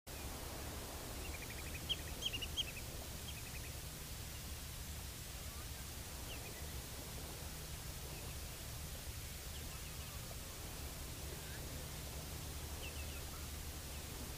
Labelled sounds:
Common Redshank (Tringa totanus)
- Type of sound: call
- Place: salinas de bonanza, sanlúcar de barrameda, cádiz, andalucía, Spain
- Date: 2016-08-07
- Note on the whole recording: Grabación obtenida por audiotrampeo en una zona de cristalizadores de salina